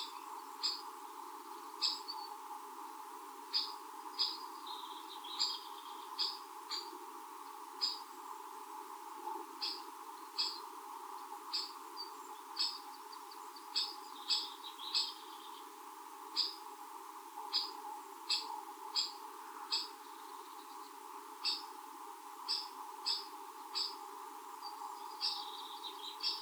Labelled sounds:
Great Spotted Woodpecker (Dendrocopos major)
- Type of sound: alarm call